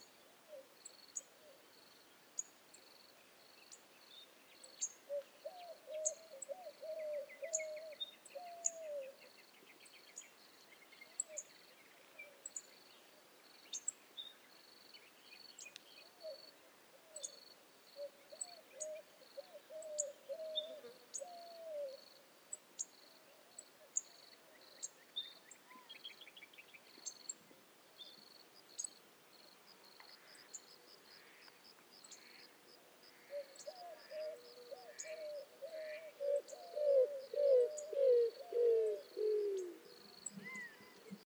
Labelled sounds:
Greater Roadrunner (Geococcyx californianus)
- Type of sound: song